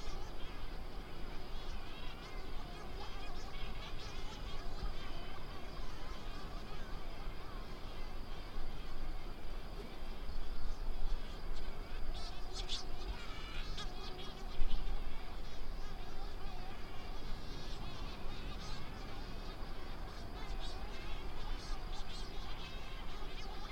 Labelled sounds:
Cory's Shearwater (Calonectris borealis)
- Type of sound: flight call